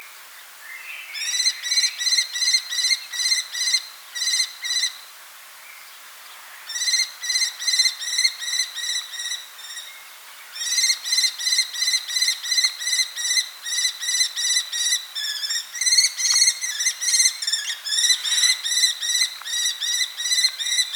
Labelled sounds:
Common Kestrel (Falco tinnunculus)
- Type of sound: begging call
- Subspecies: tinnunculus
- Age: juvenile
- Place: Baden-Württemberg (near Laudenbach), Karlsruhe, Baden-Württemberg, Germany
- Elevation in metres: 100
- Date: 2017-06-10 15:00